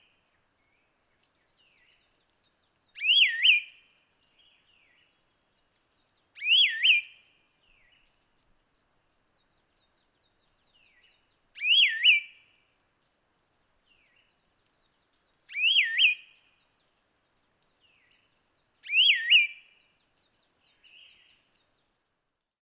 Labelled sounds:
Variegated Laughingthrush (Trochalopteron variegatum)
- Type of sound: song